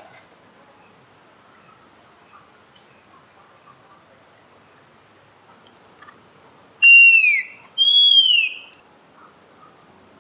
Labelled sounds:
Striped Owl (Asio clamator)